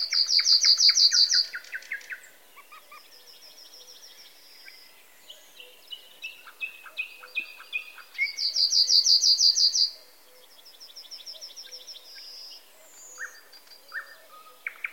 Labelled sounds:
Thrush Nightingale (Luscinia luscinia)
- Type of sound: song